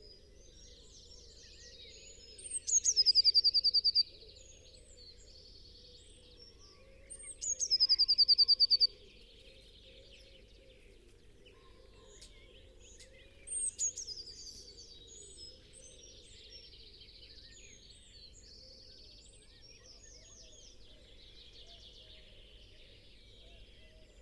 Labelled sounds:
Eurasian Blue Tit (Cyanistes caeruleus)
- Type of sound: song